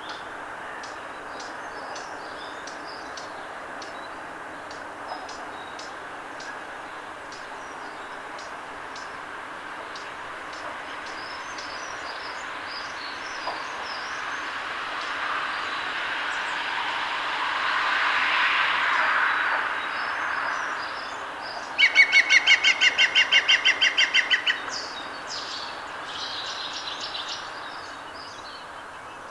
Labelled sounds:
European Green Woodpecker (Picus viridis)
- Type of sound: song